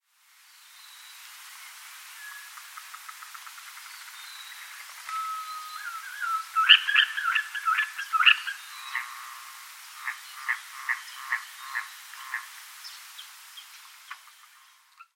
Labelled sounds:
African Green Pigeon (Treron calvus)
- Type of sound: call
- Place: Tharfield (near Port Alfred), Eastern Cape, South Africa
- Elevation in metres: 20
- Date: 2017-01-23 07:04
- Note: One bird out of a small flock calling from the top of a tall dead tree